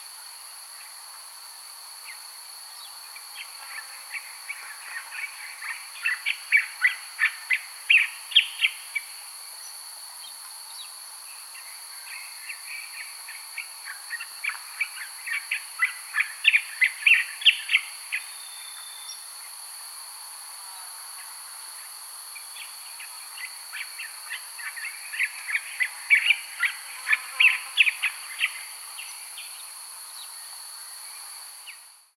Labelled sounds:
Yellow-whiskered Greenbul (Eurillas latirostris)